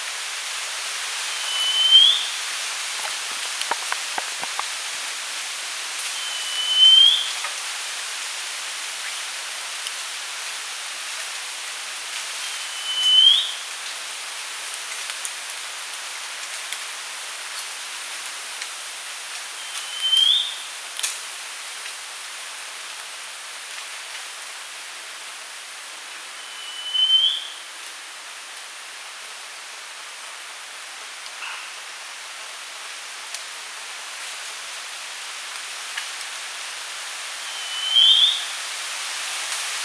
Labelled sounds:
Mangrove Whistler (Pachycephala cinerea)
- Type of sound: call
- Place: Riau Archipelago (coordinates not specific), Indonesia
- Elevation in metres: 5
- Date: 2019-09-03 16:26